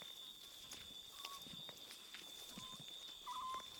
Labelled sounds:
African Scops Owl (Otus senegalensis)
- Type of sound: masl approx song
- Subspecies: senegalensis
- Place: Shai Hills Reserve, Ghana
- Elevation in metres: 30
- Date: 2021-11-13 20:30